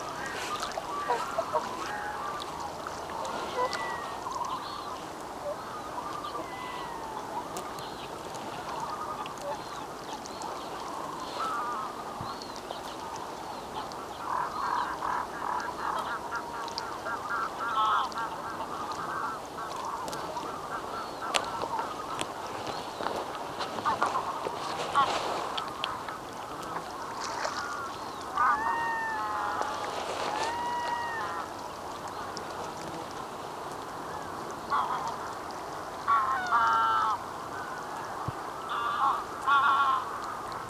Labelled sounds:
Whooper Swan (Cygnus cygnus)
- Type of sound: call, short call
- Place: Northeastern Region, Iceland
- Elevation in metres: 280
- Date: 2018-07-28 21:00